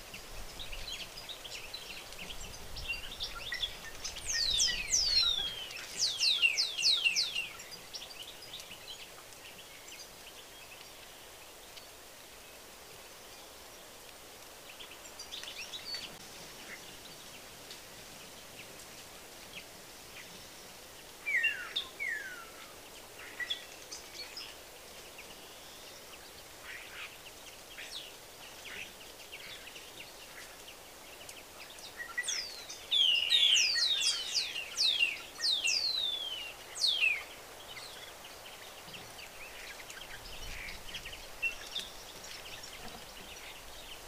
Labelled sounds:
Spotless Starling (Sturnus unicolor)
- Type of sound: call